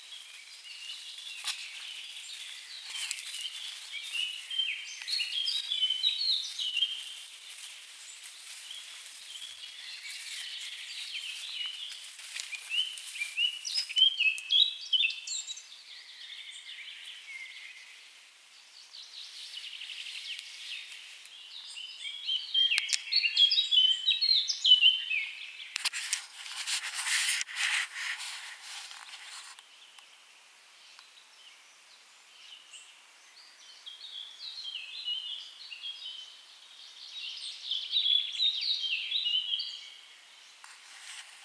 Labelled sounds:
Eurasian Blackcap (Sylvia atricapilla)
- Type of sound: song